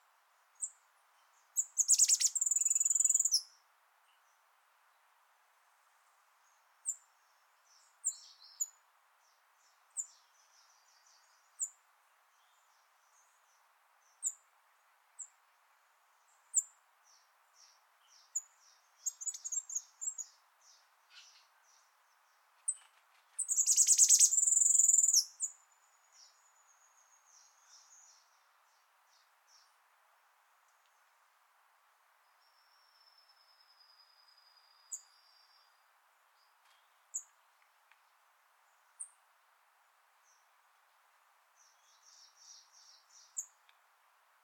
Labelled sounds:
Blue-winged Mountain Tanager (Anisognathus somptuosus)
- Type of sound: call, song
- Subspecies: cyanopterus
- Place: Mindo (near San Carlos), Cantón San Miguel de Los Bancos, Pichincha, Ecuador
- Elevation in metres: 1500
- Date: 2023-08-15 10:30